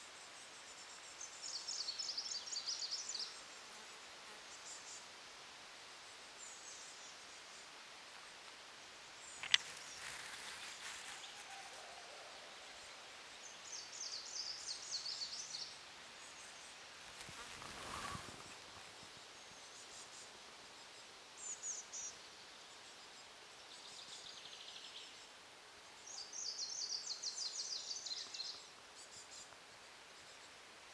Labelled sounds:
Greenish Warbler (Phylloscopus trochiloides)
- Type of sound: song
- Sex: male
- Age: adult
- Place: Haninge Municipality, Stockholms län, Sweden
- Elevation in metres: 50
- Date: 2023-06-25 12:30
- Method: in the hand